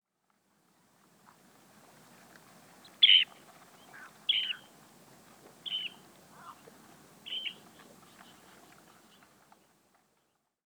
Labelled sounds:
Dunlin (Calidris alpina)
- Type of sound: call, flight call
- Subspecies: sakhalina
- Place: Jiuduansha Wetland National Nature Reserve, Shanghai, China
- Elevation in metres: 0
- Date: 2023-09-07 18:38